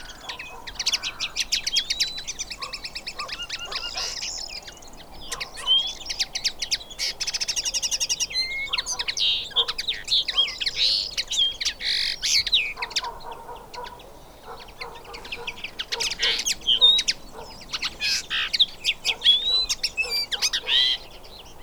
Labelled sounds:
Common Linnet (Linaria cannabina)